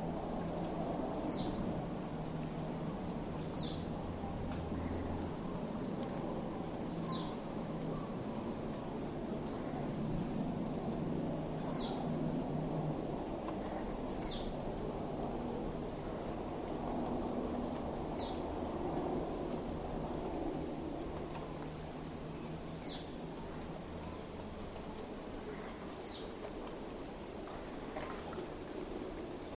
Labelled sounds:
Blue-capped Ifrit (Ifrita kowaldi)
- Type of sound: call